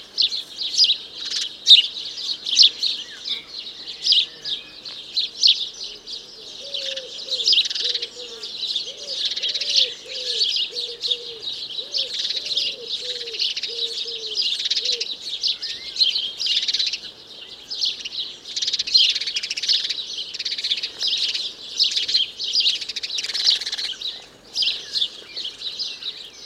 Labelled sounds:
House Sparrow (Passer domesticus)